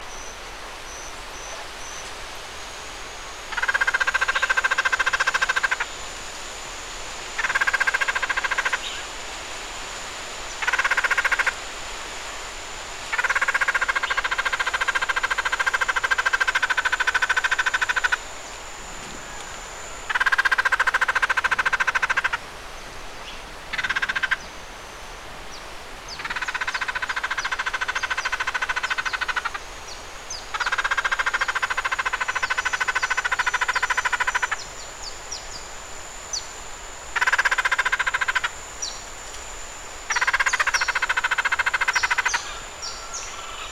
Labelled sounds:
Dusky Spinetail (Synallaxis moesta)
- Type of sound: song
- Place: Ministerio road, Napo, Ecuador
- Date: 2006-02-15 13:00
- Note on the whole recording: ID certainty 100%. (Archiv. tape 192 side A track 20 seq. C)